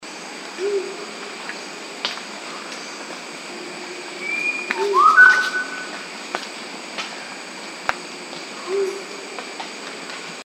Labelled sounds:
Thick-billed Ground Pigeon (Trugon terrestris)
- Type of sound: call
- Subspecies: leucopareia
- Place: Elevala River, Western Province, Papua New Guinea
- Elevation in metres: 30
- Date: 2007-06-16 09:57